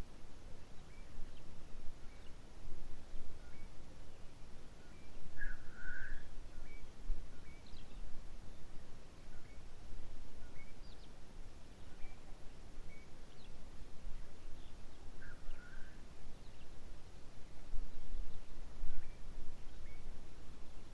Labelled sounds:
Black Grouse (Lyrurus tetrix)